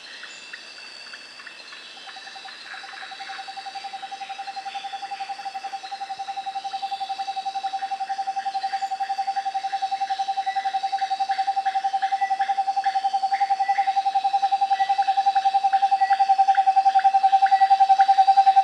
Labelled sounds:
Black-capped Screech Owl (Megascops atricapilla)
- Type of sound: song